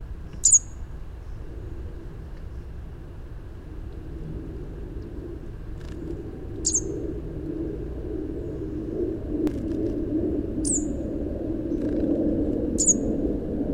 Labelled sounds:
Red Warbler (Cardellina rubra)
- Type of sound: call
- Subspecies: rubra
- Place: Mex DF entrance Desierto de los Leones, Mexico
- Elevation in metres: 2900
- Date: 2016-11-01 08:30